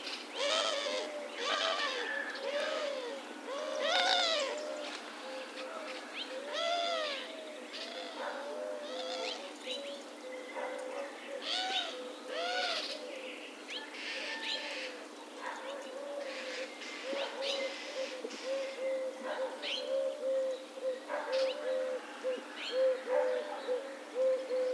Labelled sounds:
Eurasian Collared Dove (Streptopelia decaocto)